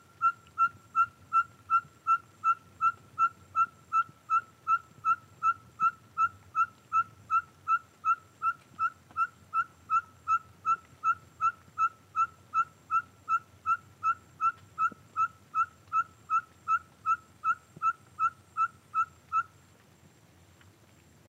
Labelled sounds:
Ferruginous Pygmy Owl (Glaucidium brasilianum)
- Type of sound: song